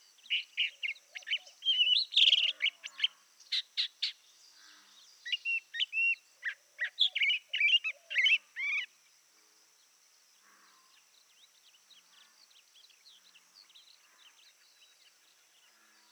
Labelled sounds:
Crissal Thrasher (Toxostoma crissale)